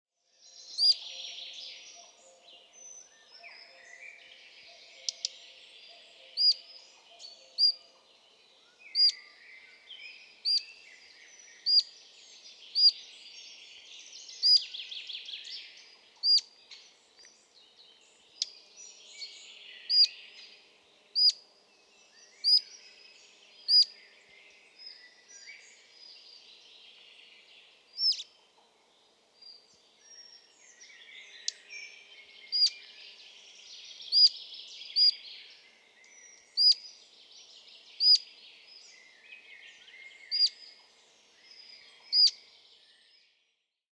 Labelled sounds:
Collared Flycatcher (Ficedula albicollis)
- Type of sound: call
- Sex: female
- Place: Kvasovo, Berehivs'kyi district, Zakarpattia Oblast, Ukraine
- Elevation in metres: 120
- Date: 2023-04-29 12:45
- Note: High-pass filtered. sd702 + pro mini parabolic (aom5024) + vxlr pro